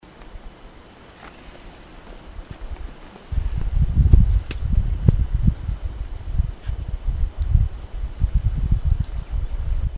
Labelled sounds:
Masked Flowerpiercer (Diglossa cyanea)
- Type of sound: song
- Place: Aurora Alta_Bogota, Colombia
- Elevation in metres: 2600
- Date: 2011-12-18 08:00